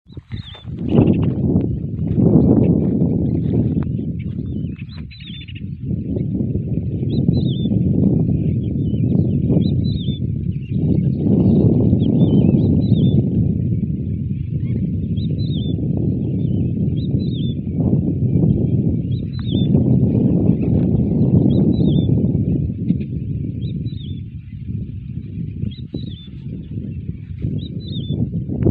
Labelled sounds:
Rufous-naped Lark (Mirafra africana)
- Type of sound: song
- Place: Kuku, Loitokitok, near kuku mix secondary school, Kenya
- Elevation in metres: 1500
- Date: 2021-01-06 10:39